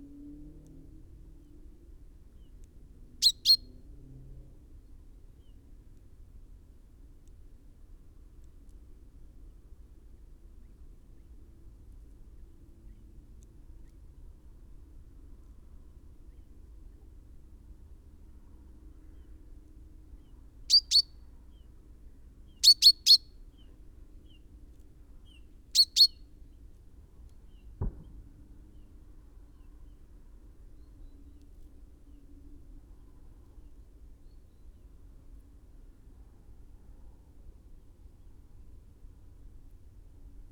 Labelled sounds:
Common Chaffinch (Fringilla coelebs)
- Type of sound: call